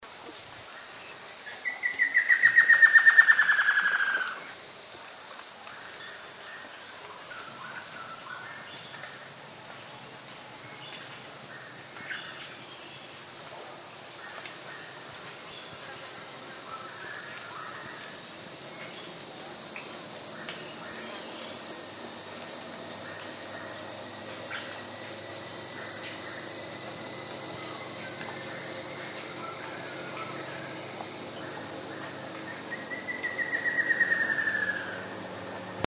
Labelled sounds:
Scarlet-rumped Trogon (Harpactes duvaucelii)
- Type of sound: song
- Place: Kinabatangan Jungle Camp, Lower Kinabatangan River, Sabah, Borneo, Malaysia
- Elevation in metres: 20
- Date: 2008-06-17